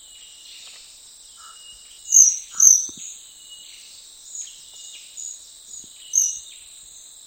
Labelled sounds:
Blue-eared Kingfisher (Alcedo meninting)
- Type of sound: call
- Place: Lower Kinabatangan River, Sabah, Borneo, Malaysia
- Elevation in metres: 10
- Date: 2015-11-11 08:30